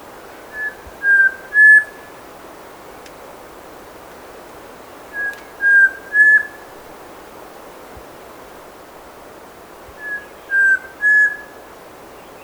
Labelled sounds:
Rusty-tinged Antpitta (Grallaria przewalskii)
- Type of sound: song